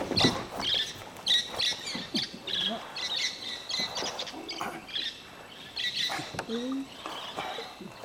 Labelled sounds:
Brown-hooded Parrot (Pyrilia haematotis)
- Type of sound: flight call
- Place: Rio Bartola, El Castillo, Departamento de Río San Juan, Nicaragua
- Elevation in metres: 90
- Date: 2017-03-10 17:00